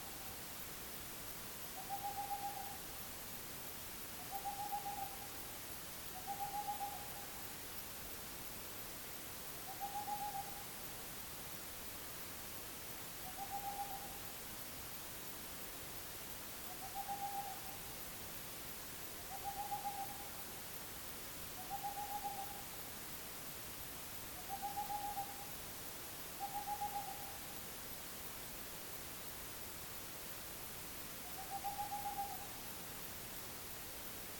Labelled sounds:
Boreal Owl (Aegolius funereus)